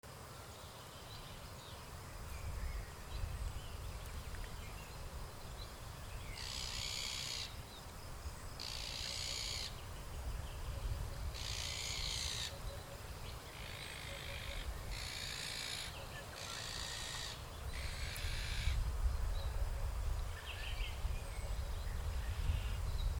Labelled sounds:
Iberian Magpie (Cyanopica cooki)
- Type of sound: call
- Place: río jándula, sierra de andújar, jaén, andalucía, Spain
- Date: 2017-04-19